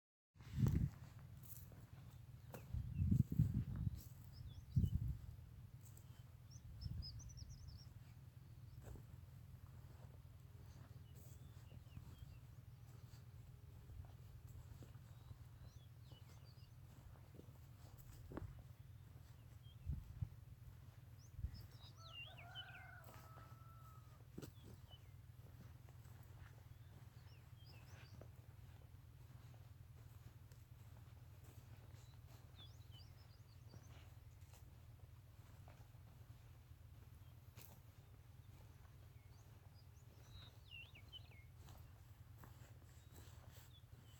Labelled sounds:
Horned Lark (Eremophila alpestris)
- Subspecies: peregrina
- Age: adult
- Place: Toca, Boyacá, Colombia
- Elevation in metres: 2700
- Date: 2017-07-03 16:00